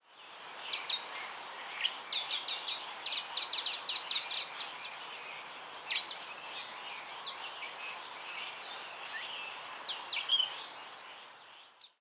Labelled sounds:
Common Waxbill (Estrilda astrild)
- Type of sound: call
- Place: Etang du Gol, Saint-Louis, Reunion Island, France
- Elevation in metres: 10
- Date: 2017-09-24 10:00